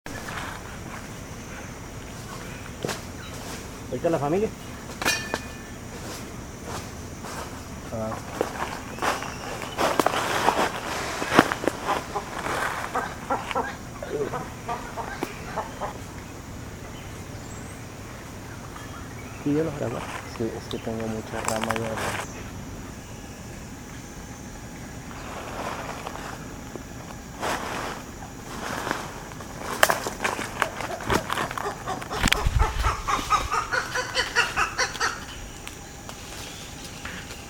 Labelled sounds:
Rufescent Tiger Heron (Tigrisoma lineatum)
- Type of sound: song
- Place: Cumaribo, Vichada, Colombia
- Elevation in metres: 110
- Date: 2008-10-10 07:30